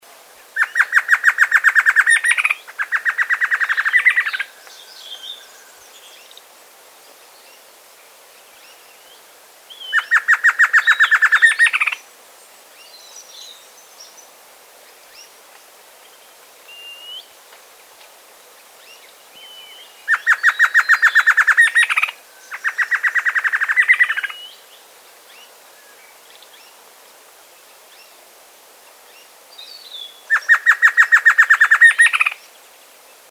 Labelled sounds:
Chapman's Antshrike (Thamnophilus zarumae)
- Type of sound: song
- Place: Bosque Protector El Tundo, Sozoranga, Loja, Ecuador
- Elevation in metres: 1750
- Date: 2003-01-25 09:30
- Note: Song from pair